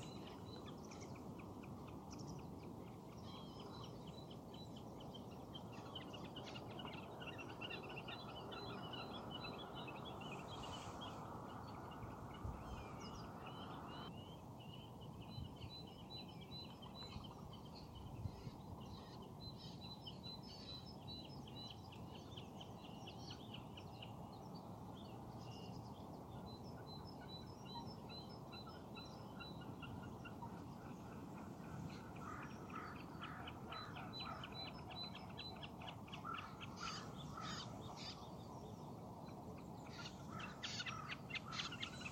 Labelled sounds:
Common Snipe (Gallinago gallinago)
- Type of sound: call